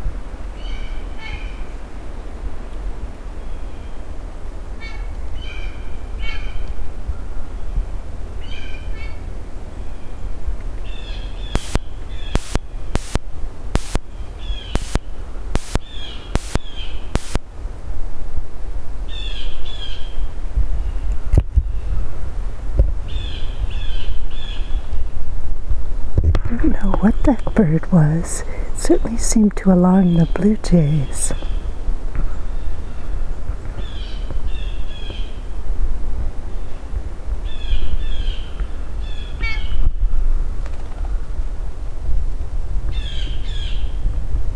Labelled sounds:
Trumpeter Swan (Cygnus buccinator)
- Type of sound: call